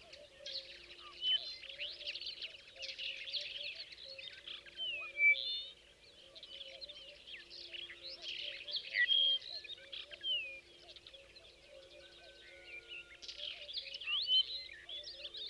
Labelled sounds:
Dupont's Lark (Chersophilus duponti)
- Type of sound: call